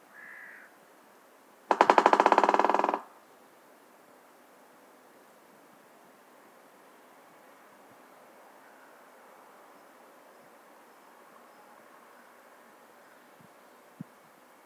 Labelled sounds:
White-backed Woodpecker (Dendrocopos leucotos)
- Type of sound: drumming
- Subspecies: lilfordi
- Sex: female
- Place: Arrondissement d'Oloron-Sainte-Marie (near Larrau), Pyrénées-Atlantiques, Nouvelle-Aquitaine, France
- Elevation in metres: 1200
- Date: 2021-10-14 09:30